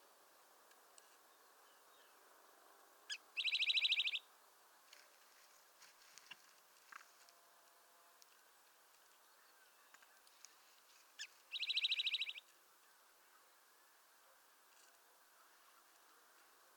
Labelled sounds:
Canyon Towhee (Melozone fusca)
- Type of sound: song